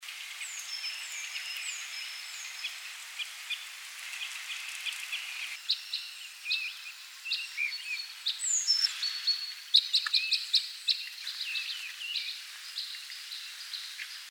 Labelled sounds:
Red Crossbill (Loxia curvirostra)
- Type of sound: call
- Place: Sowno, Western Pomerania, Poland
- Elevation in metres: 30
- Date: 2020-03-03 13:30